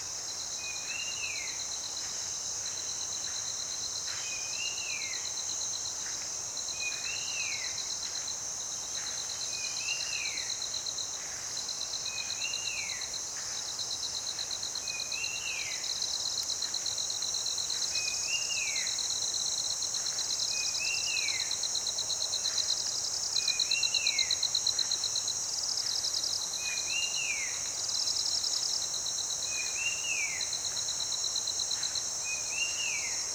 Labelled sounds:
Brown-capped Babbler (Pellorneum fuscocapillus)
- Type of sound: song